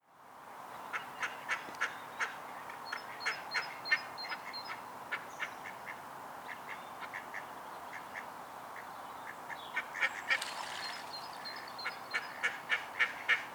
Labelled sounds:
Mallard (Anas platyrhynchos)
- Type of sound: call, flight call
- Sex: female, male
- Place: Miners' Welfare Park, Bedworth, Warwickshire, England, United Kingdom
- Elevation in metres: 90
- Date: 2021-03-15 17:51